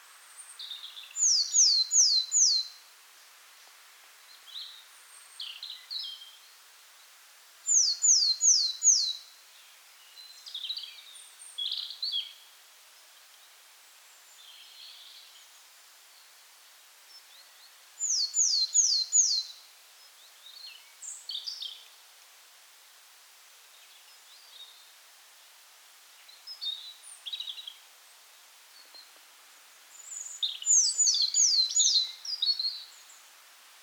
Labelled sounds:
Willow Tit (Poecile montanus)
- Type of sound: song